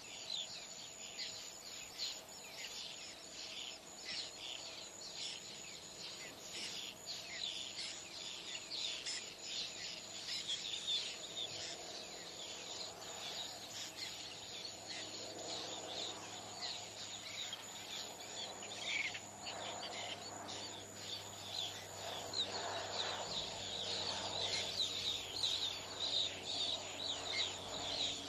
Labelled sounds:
Whiskered Tern (Chlidonias hybrida)